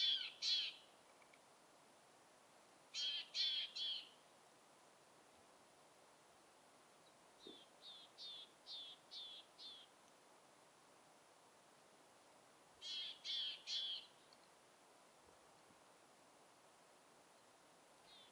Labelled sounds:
Grey-headed Chickadee (Poecile cinctus)
- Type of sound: call